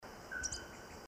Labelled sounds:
Bay-ringed Tyrannulet (Phylloscartes sylviolus)
- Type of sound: call
- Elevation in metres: 200
- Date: 1996-09-06 9:30
- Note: notas de contacto típicas: "Chi-di"; corresponden a una serie de cortes de una misma grabación de varios minutos. Pareja en estrecho contacto, alimentándose a unos 15 m alto en copa de Peltophorum dubium